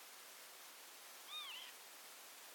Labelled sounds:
Northern Lapwing (Vanellus vanellus)
- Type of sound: nocturnal flight call
- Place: Arrondissement de Chinon (near Savigné-sur-Lathan), Indre-et-Loire, Centre-Val de Loire, France
- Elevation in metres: 90
- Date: 2022-03-11 03:30